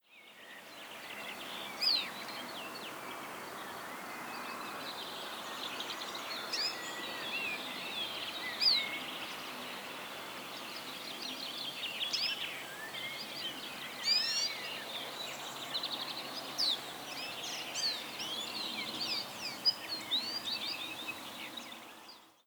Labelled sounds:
Atlantic Canary (Serinus canaria)
- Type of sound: call
- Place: Azores, Portugal
- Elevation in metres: 550
- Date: 2015-07-04 16:30